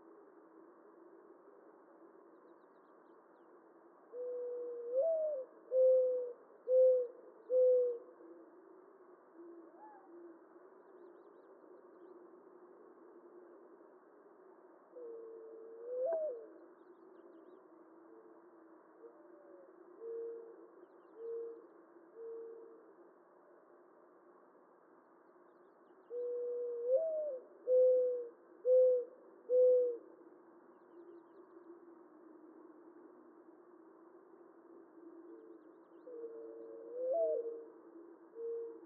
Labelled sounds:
Mourning Dove (Zenaida macroura)